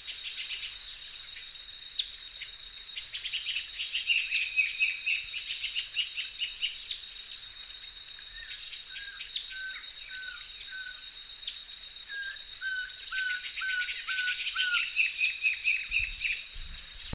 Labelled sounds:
Black-throated Trogon (Trogon rufus)
- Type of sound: song